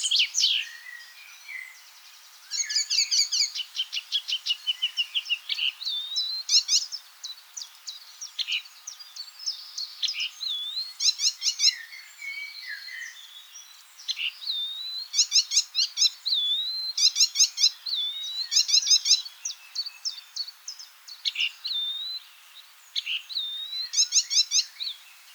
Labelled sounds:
Icterine Warbler (Hippolais icterina)